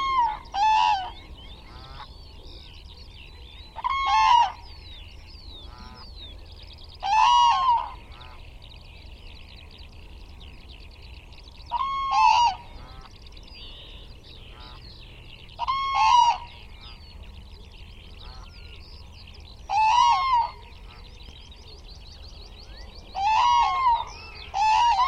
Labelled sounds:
Common Crane (Grus grus)
- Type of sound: song